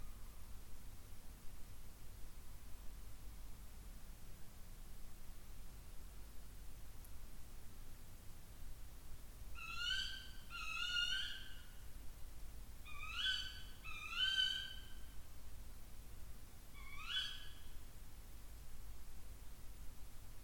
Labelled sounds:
Tawny Owl (Strix aluco)
- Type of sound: call
- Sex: female
- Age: adult
- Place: Kinnaird Castle, near Brechin, United Kingdom
- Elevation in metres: 20
- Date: 2020-08-06 01:30